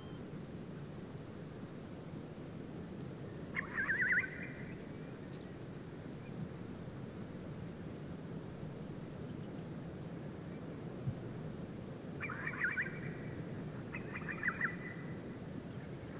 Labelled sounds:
Redwing (Turdus iliacus)
- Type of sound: nocturnal flight call